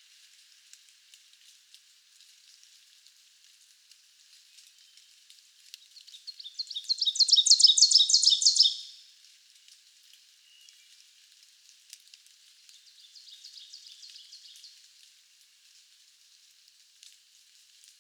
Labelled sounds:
Ovenbird (Seiurus aurocapilla)
- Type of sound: song